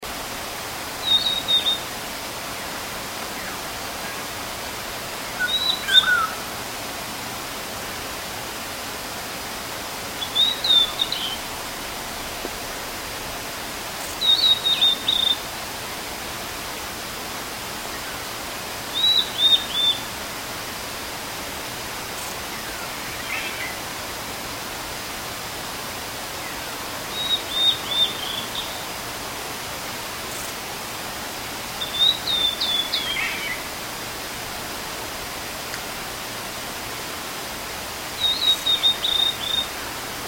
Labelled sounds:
Blue-and-white Flycatcher (Cyanoptila cyanomelana)
- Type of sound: song
- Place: Gung Dong, Daejeon, South Korea
- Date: 2011-05-17 07:20